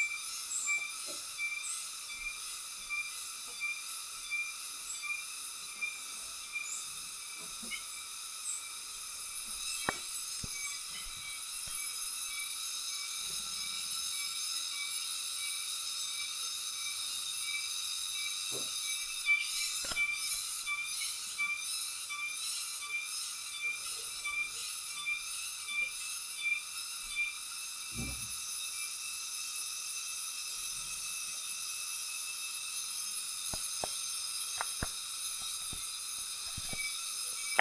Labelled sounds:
Pygmy Swiftlet (Collocalia troglodytes)
- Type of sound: call